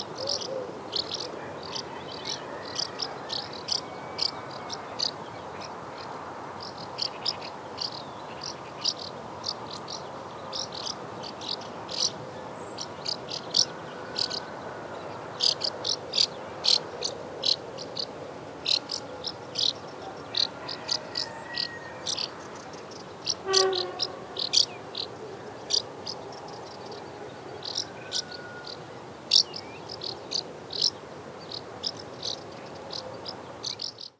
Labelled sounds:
Common House Martin (Delichon urbicum)
- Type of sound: flight call